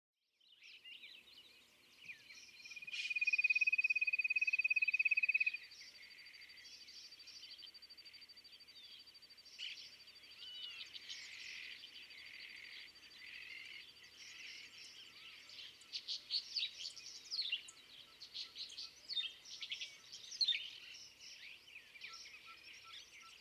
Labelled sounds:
Spotted Nothura (Nothura maculosa)
- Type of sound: song
- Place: Miramar east side, Córdoba, Argentina
- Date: 2013-10-27 09:00